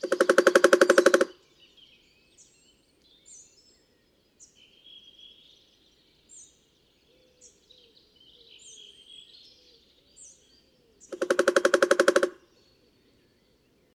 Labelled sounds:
Eurasian Three-toed Woodpecker (Picoides tridactylus)
- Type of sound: drumming